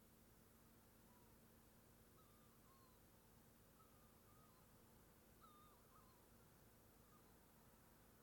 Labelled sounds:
Manx Shearwater (Puffinus puffinus)
- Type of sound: call, nocturnal flight call
- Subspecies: puffinus
- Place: Kinloch, Isle of Rum, Scotland, United Kingdom
- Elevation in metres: 10
- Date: 2021-04-03 22:35